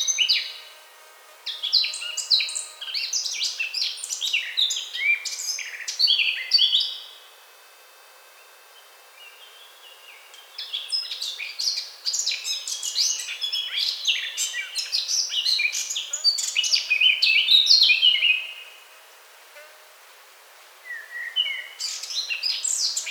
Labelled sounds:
Eurasian Blackcap (Sylvia atricapilla)
- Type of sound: song